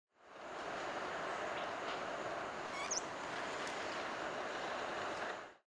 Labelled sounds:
Fanti Saw-wing (Psalidoprocne obscura)
- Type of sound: call
- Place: Serrekunda, Kombo North, West Coast Region, Gambia
- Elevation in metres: 20
- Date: 2018-06-18 17:00